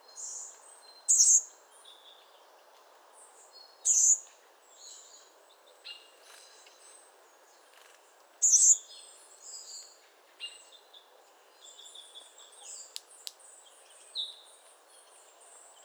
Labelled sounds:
Golden-browed Warbler (Basileuterus belli)
- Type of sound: call
- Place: Mex DF entrance Desierto de los Leones, Mexico
- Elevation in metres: 2900
- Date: 2023-07-05 09:23